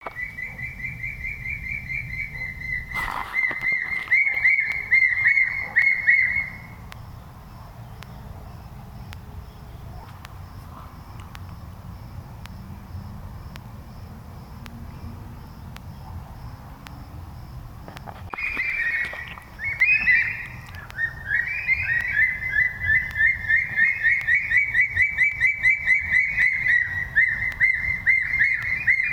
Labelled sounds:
Spotted Thick-knee (Burhinus capensis)
- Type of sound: call
- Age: adult
- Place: Fleurdal, Bloemfontein, Free State, South Africa
- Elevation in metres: 1400
- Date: 2021-12-11 19:00